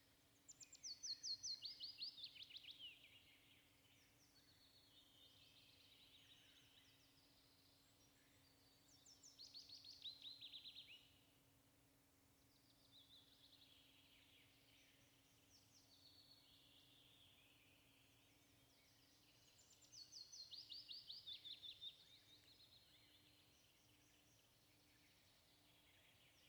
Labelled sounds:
Common Cuckoo (Cuculus canorus)
- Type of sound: song